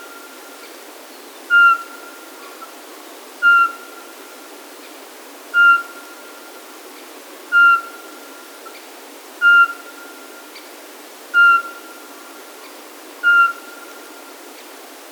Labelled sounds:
Eurasian Pygmy Owl (Glaucidium passerinum)
- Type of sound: song